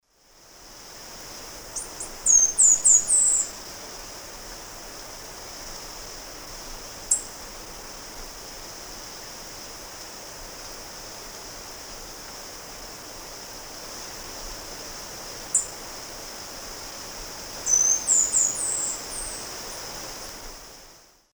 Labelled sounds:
Orange-billed Sparrow (Arremon aurantiirostris)
- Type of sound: call, song
- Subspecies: spectabilis
- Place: Zamora-Chinchipe: Río Bombuscaro, Ecuador
- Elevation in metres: 1000